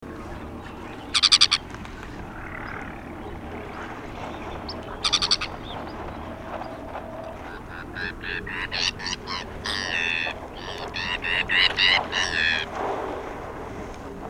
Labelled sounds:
Sabine's Gull (Xema sabini)
- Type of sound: call
- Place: Freshwater Lake, Barrow, North Slope Borough, Alaska, United States
- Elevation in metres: 10
- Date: 2014-06-15 20:00
- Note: natural vocalization; calls from one of the same birds as in XC185597, given in flight, with some longer calls (but not 'long call') at the end of the cut as two of the birds interacted